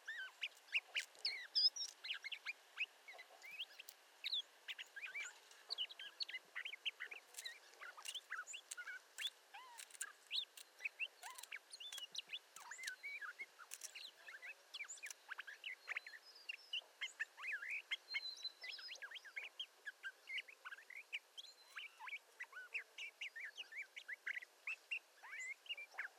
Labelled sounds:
Curve-billed Thrasher (Toxostoma curvirostre)
- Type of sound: whisper song